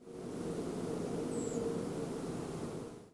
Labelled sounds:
Redwing (Turdus iliacus)
- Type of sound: nocturnal flight call
- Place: Great Britain (near Dunblane), Stirling, Scotland, United Kingdom
- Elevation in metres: 70
- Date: 2020-09-26 00:35